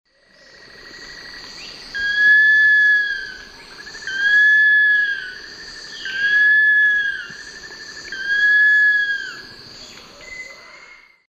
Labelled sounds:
Long-billed Woodcreeper (Nasica longirostris)
- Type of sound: song
- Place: Sucumbíos: 'La Selva Jungle Lodge', n bank Río Napo, Ecuador
- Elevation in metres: 220